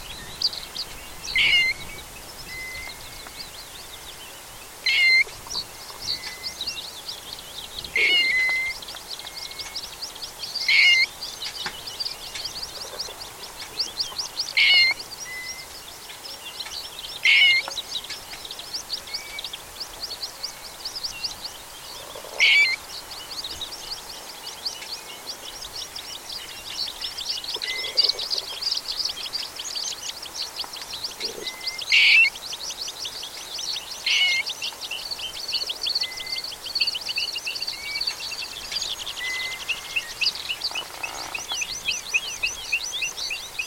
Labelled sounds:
European Golden Plover (Pluvialis apricaria)
- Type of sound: alarm call
- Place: Flatruet, Härjedalen, Jämtlands län, Sweden
- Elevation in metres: 950
- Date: 2018-06-16 10:00
- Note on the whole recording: Unusual call type